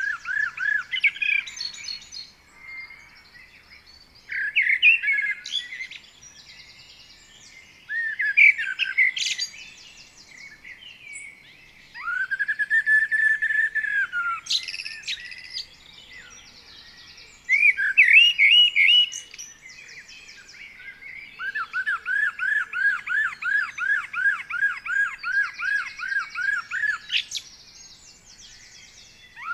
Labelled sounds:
Common Blackbird (Turdus merula)